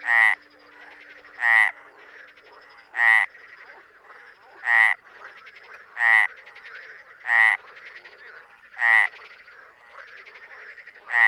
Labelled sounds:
Mediterranean Tree Frog (Hyla meridionalis)
- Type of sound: advertisement call